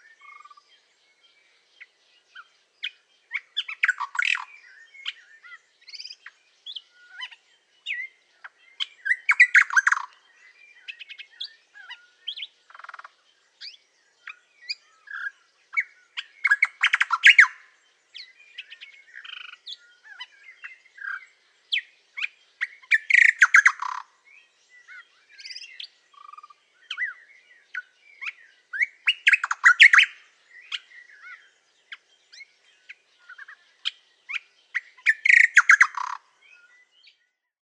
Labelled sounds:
Eastern Nicator (Nicator gularis)
- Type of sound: song